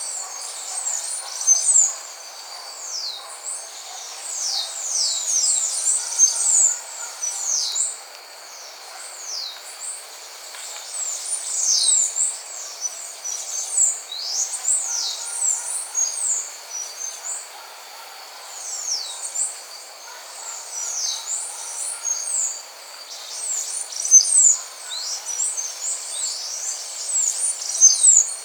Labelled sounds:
Bananaquit (Coereba flaveola)
- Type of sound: song